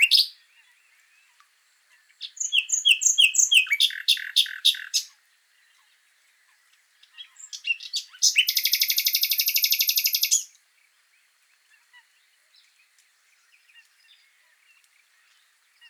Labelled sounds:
Common Nightingale (Luscinia megarhynchos)
- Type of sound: song